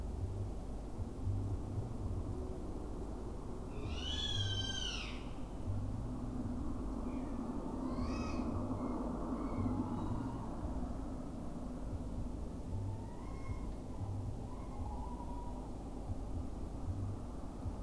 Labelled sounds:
Tawny Owl (Strix aluco)
- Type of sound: nocturnal flight call
- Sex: female, male
- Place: Great Britain (near Huddersfield), West Yorkshire, England, United Kingdom
- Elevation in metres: 150
- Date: 2021-07-26 01:05